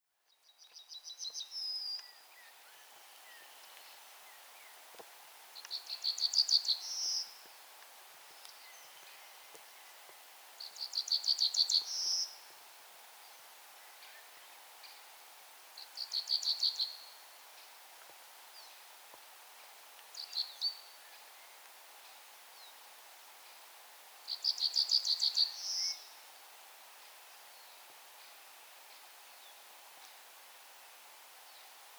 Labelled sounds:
Yellowhammer (Emberiza citrinella)
- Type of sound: song
- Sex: male
- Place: Kärevere, Tartu, Tartu maakond, Estonia
- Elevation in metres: 50
- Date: 2020-03-20 09:00